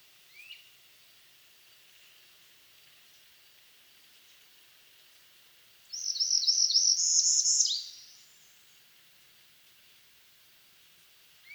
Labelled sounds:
Northern Parula (Setophaga americana)
- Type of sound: song